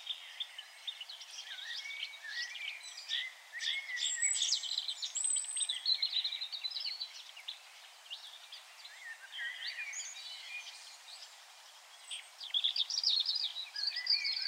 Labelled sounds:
Common Blackbird (Turdus merula)
- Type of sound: song